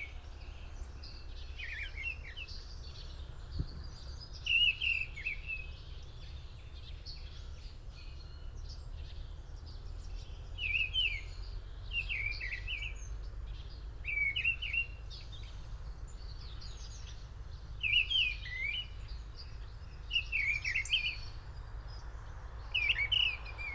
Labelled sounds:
Mistle Thrush (Turdus viscivorus)
- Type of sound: song